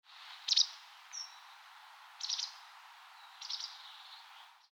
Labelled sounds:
White Wagtail (Motacilla alba)
- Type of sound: call, flight call
- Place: Kidwelly, Carmarthenshire, Wales, United Kingdom
- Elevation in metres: 10
- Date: 2018-03-07 11:00